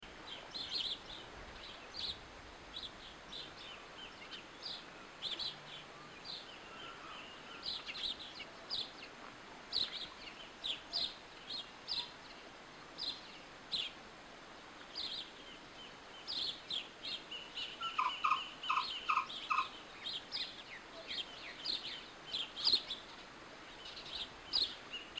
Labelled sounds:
House Sparrow (Passer domesticus)
- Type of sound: call
- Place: Te Kouma, Thames-Coromandel District, Waikato, New Zealand
- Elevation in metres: 10
- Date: 2017-09-30 16:30
- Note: Several birds calling from bushes on a farm. Introduced species